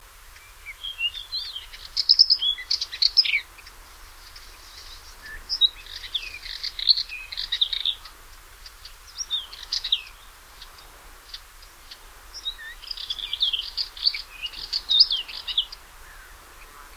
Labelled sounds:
Sardinian Warbler (Curruca melanocephala)
- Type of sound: song
- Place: Lucciana, Haute-Corse, Corse, France
- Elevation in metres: 0
- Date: 2011-04-04 07:00